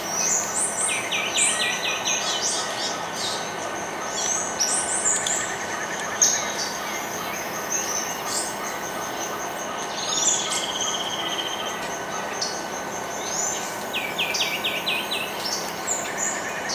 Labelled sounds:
White-winged Becard (Pachyramphus polychopterus)
- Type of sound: song
- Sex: male
- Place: Radisson Summit Hotel, Panamá, Panama
- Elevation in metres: 110
- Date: 2018-03-25 07:50